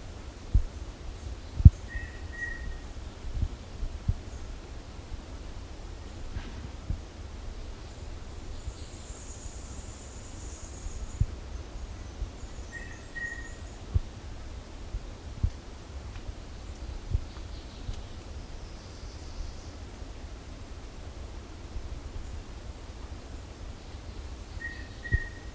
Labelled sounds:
Rufous-breasted Antthrush (Formicarius rufipectus)
- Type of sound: song